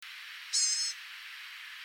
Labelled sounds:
Blue-grey Gnatcatcher (Polioptila caerulea)
- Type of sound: call
- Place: Slough Trail, 92nd-Glass Plant Rd, Portland, Multnomah County, Oregon, United States
- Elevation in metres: 10
- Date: 2019-01-04 14:01